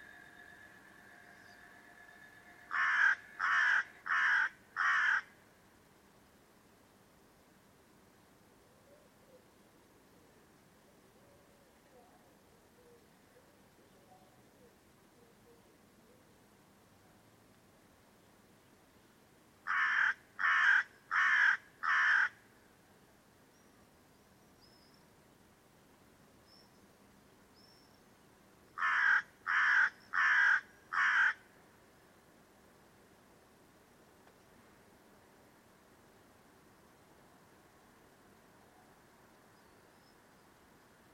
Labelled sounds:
Hooded Crow (Corvus cornix)
- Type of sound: call